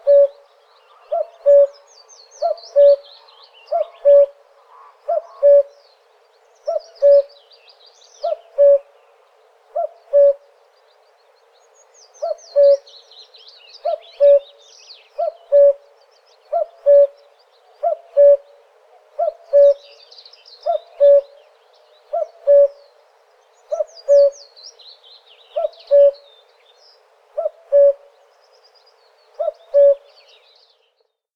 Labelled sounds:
Common Cuckoo (Cuculus canorus)
- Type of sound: song